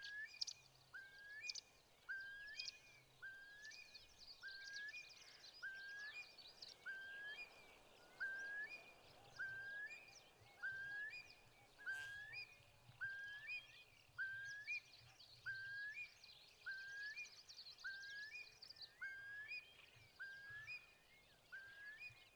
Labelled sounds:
Eurasian Curlew (Numenius arquata)